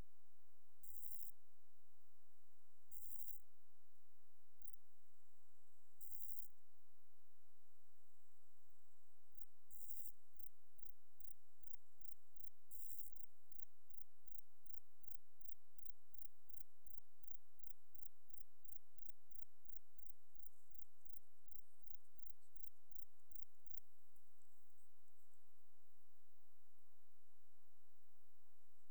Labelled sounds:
Iberian Field Grasshopper (Chorthippus jacobsi)
- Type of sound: calling song